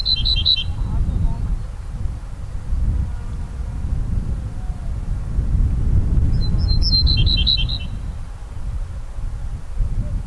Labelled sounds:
Grey-necked Bunting (Emberiza buchanani)
- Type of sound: song